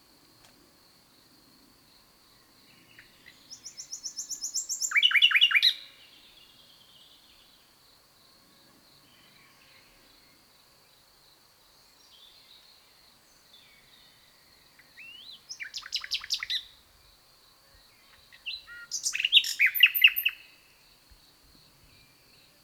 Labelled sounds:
Common Nightingale (Luscinia megarhynchos)
- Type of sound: song